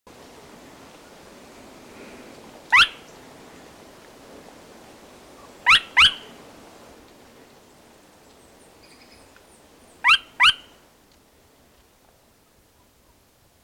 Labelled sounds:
Blackish Tapaculo (Scytalopus latrans)
- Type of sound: call
- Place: Huila, San Agustín, Reserva Los Yalcones, El Palmar. Interfluvio Quebrada El Palmar - Rio Balseros, Colombia
- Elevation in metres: 2500
- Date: 2005-08-14 8:29